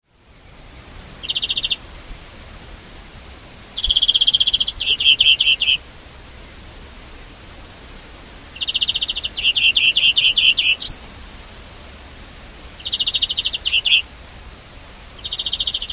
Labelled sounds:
European Greenfinch (Chloris chloris)
- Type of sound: song
- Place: Belotrup, Strelcha, Pazardzhik Province, Bulgaria
- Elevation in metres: 650
- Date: 2015-07-16 19:36